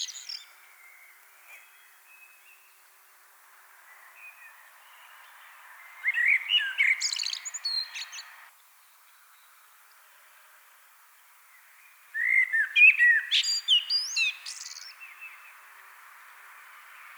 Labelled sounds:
Common Blackbird (Turdus merula)
- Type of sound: song